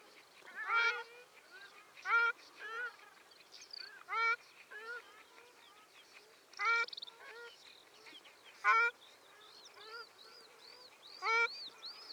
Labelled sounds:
Ruddy Shelduck (Tadorna ferruginea)
- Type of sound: call, flight call
- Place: Torma Lake, Buryatia, Russian Federation
- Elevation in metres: 550
- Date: 2019-06-24 10:30